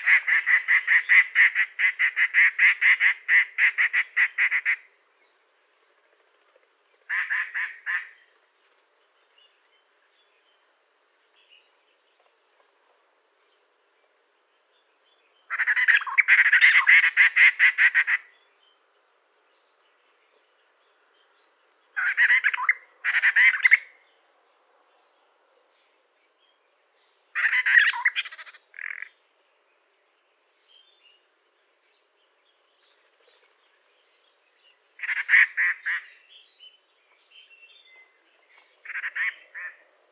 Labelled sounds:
Grey Treepie (Dendrocitta formosae)
- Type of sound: call